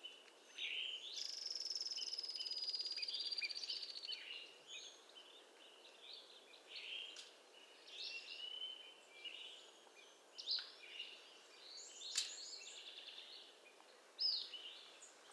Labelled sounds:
White-striped Woodcreeper (Lepidocolaptes leucogaster)
- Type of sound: song